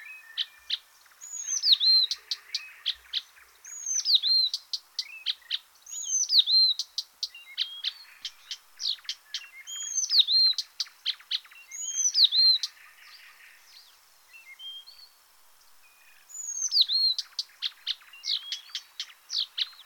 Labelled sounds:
Blyth's Reed Warbler (Acrocephalus dumetorum)